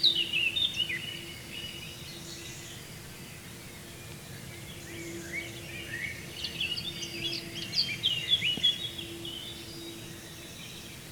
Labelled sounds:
Eurasian Blackcap (Sylvia atricapilla)
- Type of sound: song